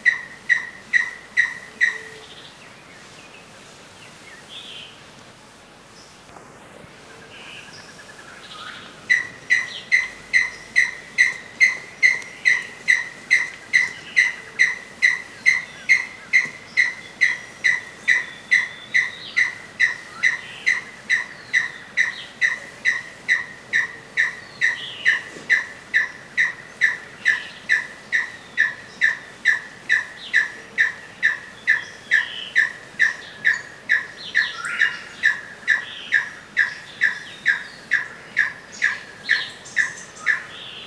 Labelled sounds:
Rufous-necked Wood Rail (Aramides axillaris)
- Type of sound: song